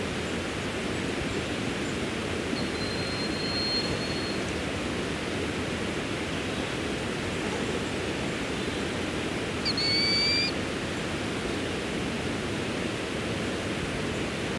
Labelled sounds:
Broad-winged Hawk (Buteo platypterus)
- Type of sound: call